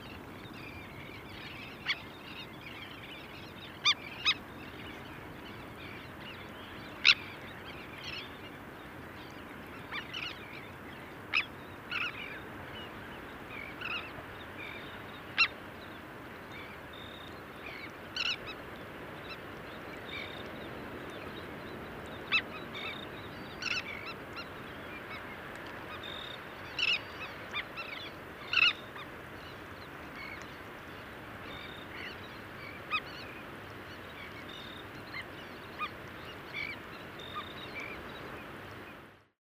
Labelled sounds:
Elegant Tern (Thalasseus elegans)
- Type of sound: flight call